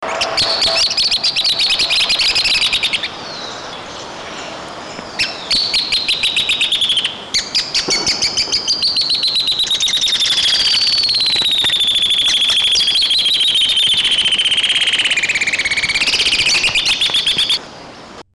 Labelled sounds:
Creamy-crested Spinetail (Cranioleuca albicapilla)
- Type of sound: song
- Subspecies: albigula
- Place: Tambomachay - near Cusco city, Peru
- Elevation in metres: 3725
- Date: 2008-01-24 07:00